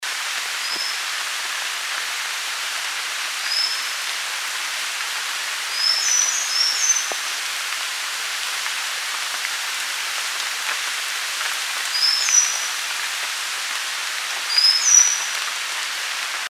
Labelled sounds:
Chestnut-naped Forktail (Enicurus ruficapillus)
- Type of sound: call, flight call
- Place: Kubah National Park, entrance road, Sarawak, Malaysia
- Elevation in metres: 240
- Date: 2014-02-17 07:46
- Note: Feeding alongside the road, during rain. Same individual as XC170305, XC170306, XC170306, calling from the ground and in flight at about 0:06 sec